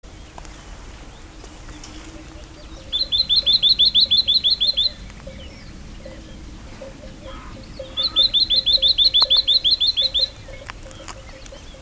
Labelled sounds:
Great Tit (Parus major)
- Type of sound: song
- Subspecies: bokharensis
- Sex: male
- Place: Karaulbazar District, Bukhara Province, Uzbekistan
- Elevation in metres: 220
- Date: 2014-05-09 05:00